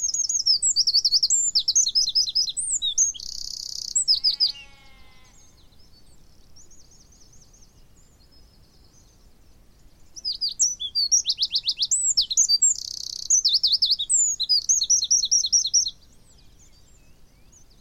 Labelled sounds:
Eurasian Wren (Troglodytes troglodytes)
- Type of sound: song